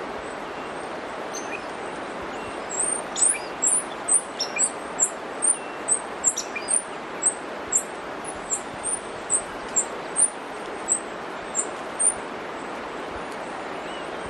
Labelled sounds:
Grey-chinned Hermit (Phaethornis griseogularis)